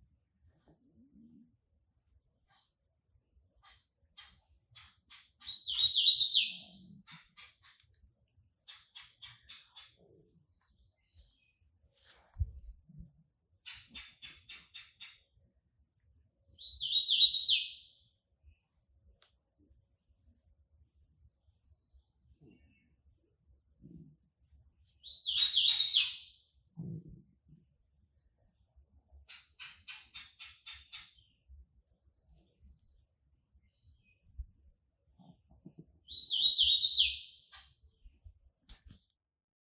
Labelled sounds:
Hooded Warbler (Setophaga citrina)
- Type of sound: song